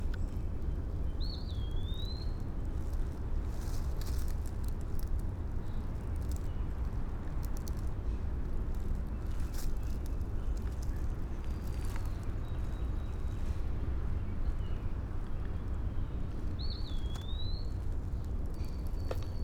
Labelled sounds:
Eastern Wood Pewee (Contopus virens)
- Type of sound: song
- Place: Bedford Hwy Opposite Kent Ave (near Halifax), Halifax Regional Municipality, Nova Scotia, Canada
- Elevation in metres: 40
- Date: 2015-05-29 13:00
- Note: EAWP singing spontaneously. First day of arrival in area. A bit quiet